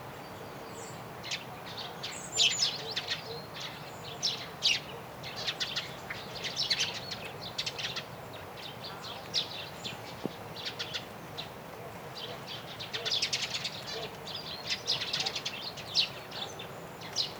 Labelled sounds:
Eurasian Tree Sparrow (Passer montanus)